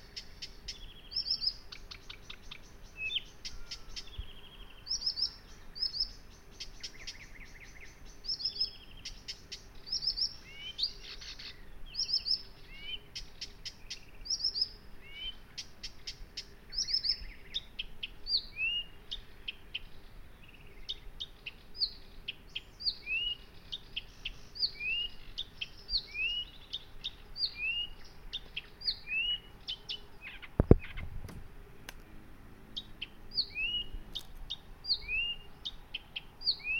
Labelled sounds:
Blyth's Reed Warbler (Acrocephalus dumetorum)
- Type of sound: song